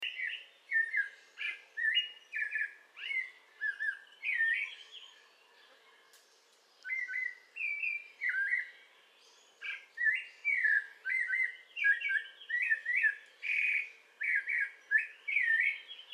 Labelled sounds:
White-throated Thrush (Turdus assimilis)
- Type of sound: song
- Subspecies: lygrus
- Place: Tecuitata (pueblo), Nayarit, Mexico
- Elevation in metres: 500
- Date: 2019-04-28 08:07
- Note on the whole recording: singing from the subcanopy; not seen